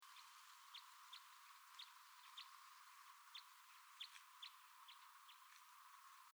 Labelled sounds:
Red Crossbill (Loxia curvirostra)
- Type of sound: flight call
- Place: Naturpark Stromberg-Heuchelberg, Baden-Württemberg, Germany
- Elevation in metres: 420
- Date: 2014-02-01 11:00
- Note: Type C flight calls